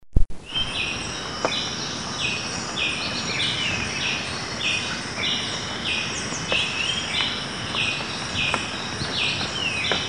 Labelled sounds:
White-lined Tanager (Tachyphonus rufus)
- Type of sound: dawn song
- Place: Pastaza: Churunalpi, 5 km N Canelos, Ecuador
- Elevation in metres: 600
- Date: 1996-09-17